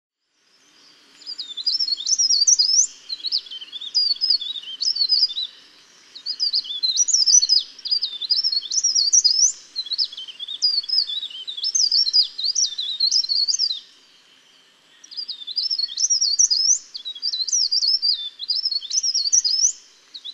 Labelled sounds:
Mountain Leaf Warbler (Phylloscopus trivirgatus)
- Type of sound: song
- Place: Mount Kinabalu lower slopes, Sabah, Borneo, Malaysia
- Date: 2017-02-06 06:15
- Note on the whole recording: Or Black-capped White-eye??